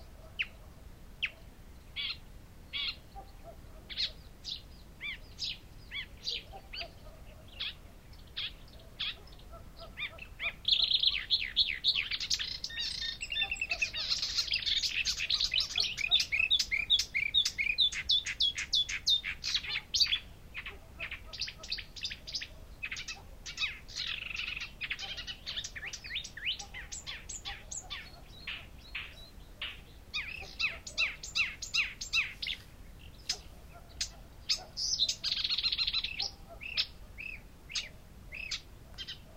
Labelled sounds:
Marsh Warbler (Acrocephalus palustris)
- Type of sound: song